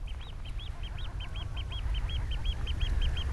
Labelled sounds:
Eurasian Oystercatcher (Haematopus ostralegus)
- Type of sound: common shelduck, song
- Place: Stellendam, Goeree-Overflakkee, Zuid-Holland, Netherlands
- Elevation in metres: 0
- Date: 2021-03-07 12:30
- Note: On the background is the sound of another bird, it is solved as the common shelduck